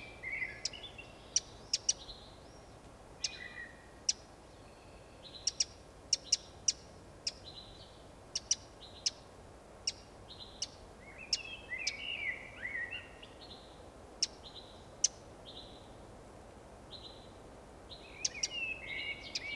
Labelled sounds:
Eurasian Wren (Troglodytes troglodytes)